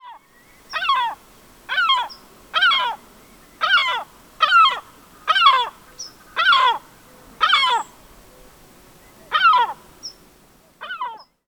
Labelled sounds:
European Herring Gull (Larus argentatus)
- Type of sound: alarm call
- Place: Iso Tolkansuo, Utajärvi-Vaala, Pohjois-Pohjanmaa, Finland
- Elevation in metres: 130
- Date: 2021-07-14 06:45